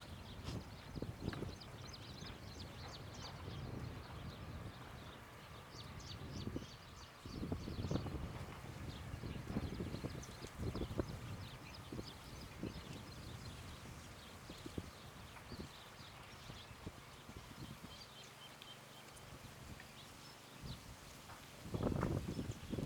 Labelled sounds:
Graceful Prinia (Prinia gracilis)
- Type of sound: song
- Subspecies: hufufae
- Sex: male
- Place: Hamala, Northern Governorate, Bahrain
- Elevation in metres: 0
- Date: 2022-01-07 14:30